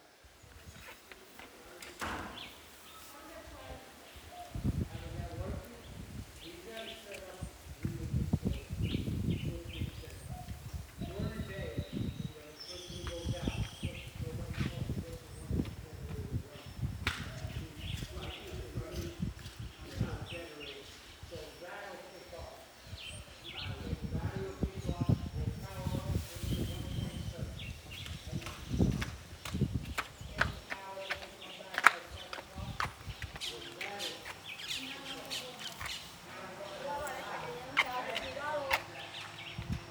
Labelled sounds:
Black-whiskered Vireo (Vireo altiloquus)
- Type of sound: song
- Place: Dorado, Puerto Rico
- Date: 2022-06-01 13:00